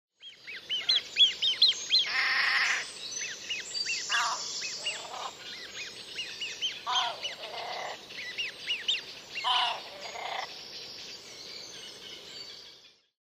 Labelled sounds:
Great Crested Grebe (Podiceps cristatus)
- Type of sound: call
- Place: Moerbeke, Oost-Vlaanderen, Belgium
- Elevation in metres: 10
- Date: 2021-06-09 09:00
- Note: Calls of a medium-sized pullus and an adult calling once in a while to keep the young close-by. Both parents each had one young to feed